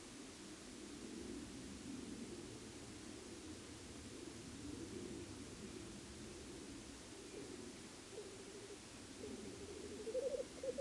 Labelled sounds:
Black Grouse (Lyrurus tetrix)
- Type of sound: song